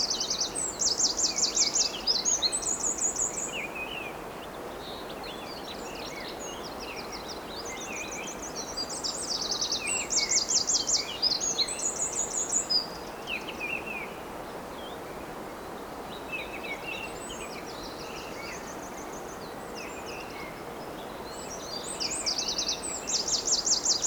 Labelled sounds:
Eurasian Wren (Troglodytes troglodytes)
- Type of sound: song